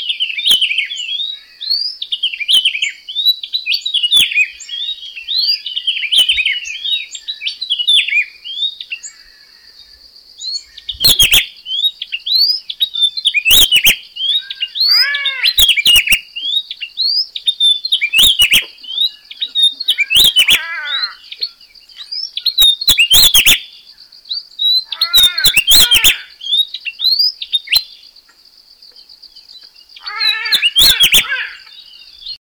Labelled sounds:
Russet-capped Tesia (Tesia everetti)
- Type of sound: song